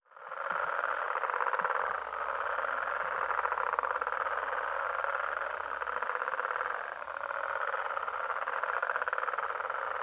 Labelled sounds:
Guttural Toad (Sclerophrys gutturalis)
- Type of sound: advertisement call
- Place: Cilaos, Ile de la Réunion, France
- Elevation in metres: 1200
- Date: 2014-11-08 20:25
- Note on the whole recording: High-pass filtered. h2n + internal mics